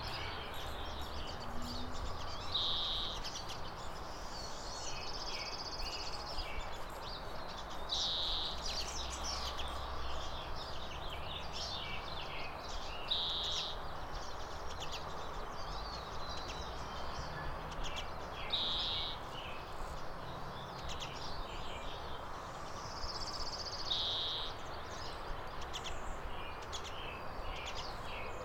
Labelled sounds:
Pine Siskin (Spinus pinus)
- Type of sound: song